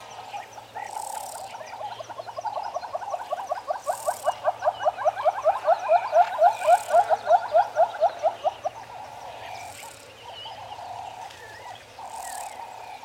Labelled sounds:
Southern Yellow-billed Hornbill (Tockus leucomelas)
- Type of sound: duet
- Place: Zaagkuildrift road to Kgomo-Kgomo, Gauteng, South Africa
- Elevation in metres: 1000
- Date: 2021-02-25 09:00
- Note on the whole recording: Crested Francolin making chuckling sounds while feeding